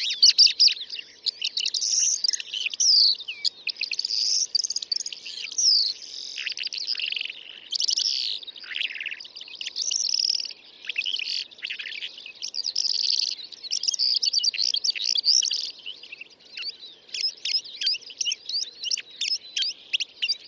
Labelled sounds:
Calandra Lark (Melanocorypha calandra)